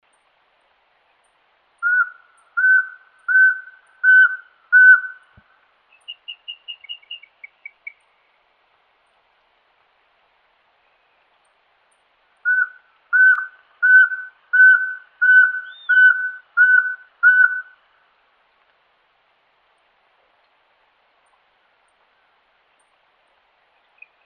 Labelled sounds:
Yungas Pygmy Owl (Glaucidium bolivianum)
- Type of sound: song
- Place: Abra Barro Negro, Peru
- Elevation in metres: 3300
- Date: 2010-12-21